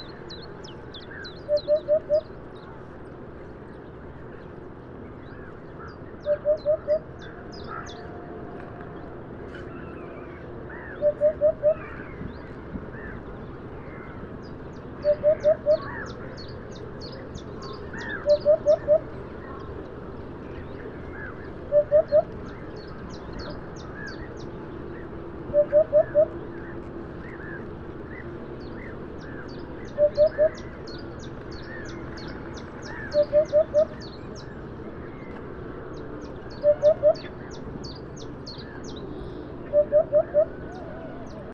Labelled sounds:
Eurasian Hoopoe (Upupa epops)
- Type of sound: song